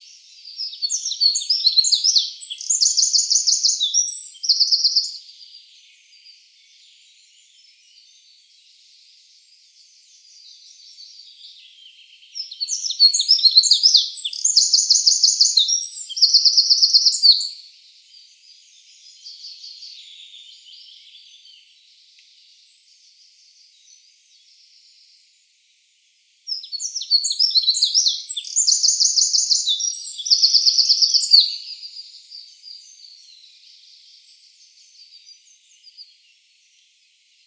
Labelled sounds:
Eurasian Wren (Troglodytes troglodytes)
- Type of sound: song
- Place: Germany Augsburg, Siebentischwald, Siebenbrunner Quellflur (north), Germany
- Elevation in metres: 500
- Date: 2013-04-24 09:30